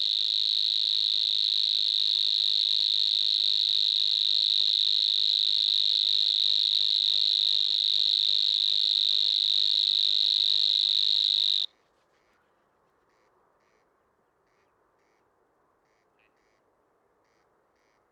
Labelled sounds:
Savi's Warbler (Locustella luscinioides)
- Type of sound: song